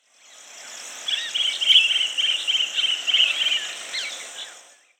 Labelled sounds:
Chestnut-headed Bee-eater (Merops leschenaulti)
- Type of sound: call
- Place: Chitwan (near Ratnanagar), Narayani, Central Region, Nepal
- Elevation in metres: 190
- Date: 2012-03-29 08:00